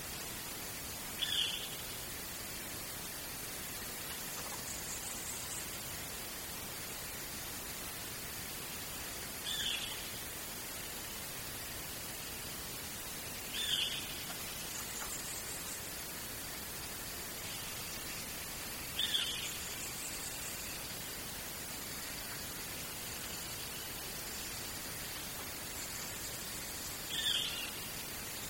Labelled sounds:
Banded Woodpecker (Chrysophlegma miniaceum)
- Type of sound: call
- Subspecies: malaccense
- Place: Way Kambas NP, Lampung, Sumatra, Indonesia
- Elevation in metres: 30
- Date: 2015-03-04 09:30